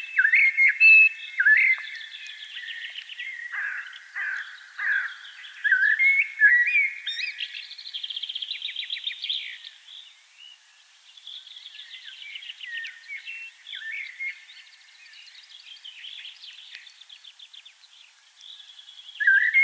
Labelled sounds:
Common Blackbird (Turdus merula)
- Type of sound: song